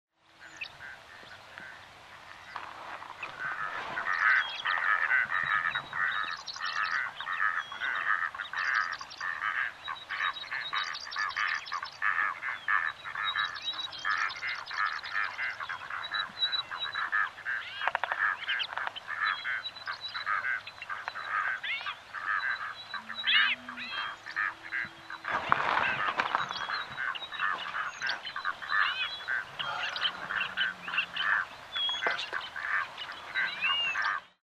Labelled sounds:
Blue Korhaan (Eupodotis caerulescens)
- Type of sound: call
- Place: Memel area, Free State, South Africa
- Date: 2014-10-25 07:00